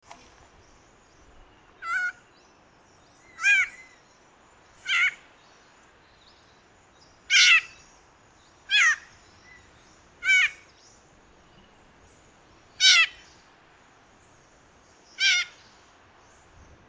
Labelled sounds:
Green Rosella (Platycercus caledonicus)
- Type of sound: call
- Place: Cape Bruny, Bruny Island, Tasmania, Australia
- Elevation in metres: 60
- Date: 2016-01-22 06:50
- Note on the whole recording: calls from a pair of birds perched fairly low in open forest in a campground